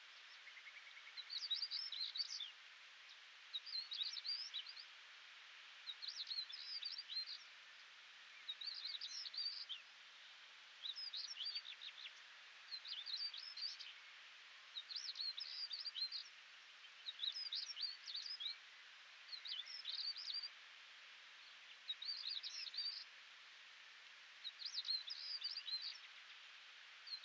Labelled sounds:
European Stonechat (Saxicola rubicola)
- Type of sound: song